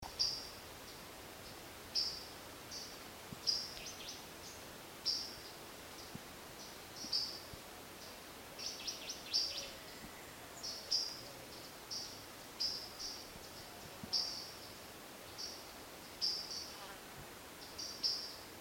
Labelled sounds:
Northern Waterthrush (Parkesia noveboracensis)
- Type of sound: song
- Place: El Congo, Chinandega, Nicaragua
- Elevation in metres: 60
- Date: 2015-10-08 10:30